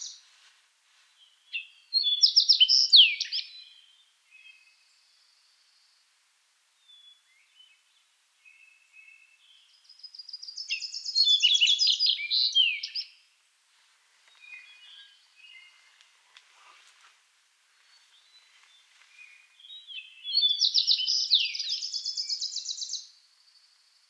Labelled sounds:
Slate-colored Fox Sparrow (Passerella schistacea)
- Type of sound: song